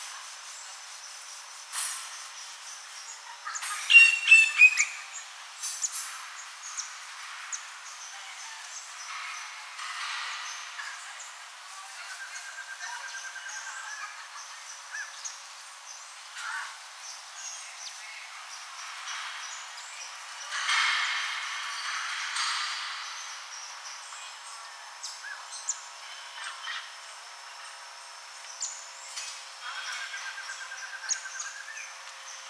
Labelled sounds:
Cinnamon Woodpecker (Celeus loricatus)
- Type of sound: song
- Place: Canopy Tower, Panama
- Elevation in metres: 220
- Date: 2022-11-26 07:30